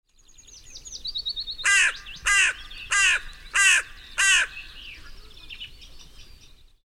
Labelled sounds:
Hooded Crow (Corvus cornix)
- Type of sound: call
- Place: Matsalu National Park (near Kiideva), Ridala Parish, Lääne County, Estonia
- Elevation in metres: 10
- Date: 2014-05-11 07:30